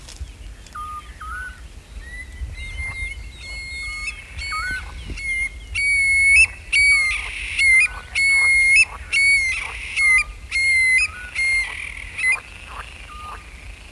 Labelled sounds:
Eurasian Stone-curlew (Burhinus oedicnemus)
- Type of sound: call
- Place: Località Poderone, Magliano in Toscana, Grosseto, Italy
- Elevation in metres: 130
- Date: 2007-05-25
- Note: The bird is on the ground in a cultivated field. It utters the typical 'kurlee' call. Frog calls in background